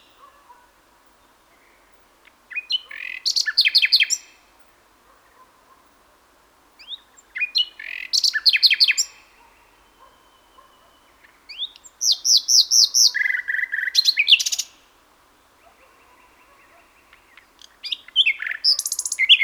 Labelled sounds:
Common Nightingale (Luscinia megarhynchos)
- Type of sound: song